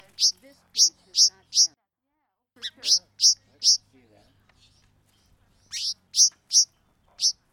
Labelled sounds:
Song Sparrow (Melospiza melodia)
- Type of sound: alarm call
- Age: adult
- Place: Denmark Township (near Hastings), Washington County, Minnesota, United States
- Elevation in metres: 260
- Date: 2021-04-30 10:30
- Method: field recording, in the hand
- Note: Agitated call while being banded